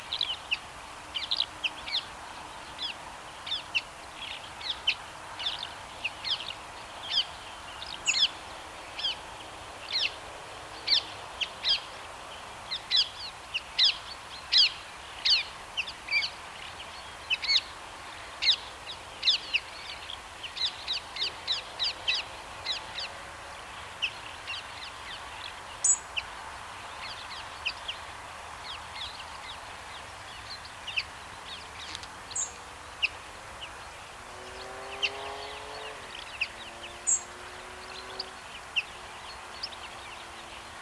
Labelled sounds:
Rose-ringed Parakeet (Psittacula krameri)
- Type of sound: flight call
- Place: Davron, Yvelines, Île-de-France, France
- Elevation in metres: 110
- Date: 2021-10-17 09:00